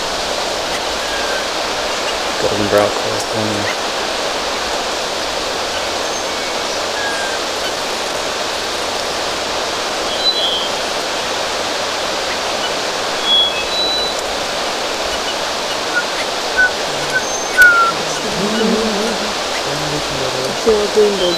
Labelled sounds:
Golden-browed Chlorophonia (Chlorophonia callophrys)
- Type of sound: call
- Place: Tapanti Wildlife Refuge, Costa Rica
- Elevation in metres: 1500
- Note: Calls of female building nest. Human voices in background